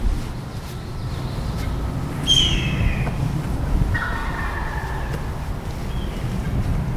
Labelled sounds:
Blue Jay (Cyanocitta cristata)
- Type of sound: call
- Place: New Jersey (near Scotch Plains), Union County, New Jersey, United States
- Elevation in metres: 10
- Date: 2019-06-15 08:00
- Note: Imitation of Red-tailed Hawk